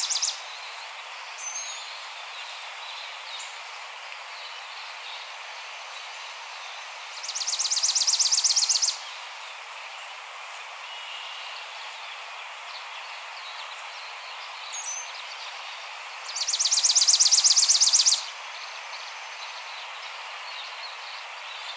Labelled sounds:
Chipping Sparrow (Spizella passerina)
- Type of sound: song